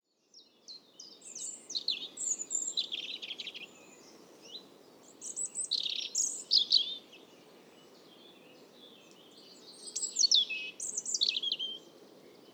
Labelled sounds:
European Robin (Erithacus rubecula)
- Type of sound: song
- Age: adult
- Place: Arrondissement de Vannes (near Peillac), Morbihan, Brittany, La Garlaie du Plessis, France
- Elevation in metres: 10
- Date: 2024-03-30 11:52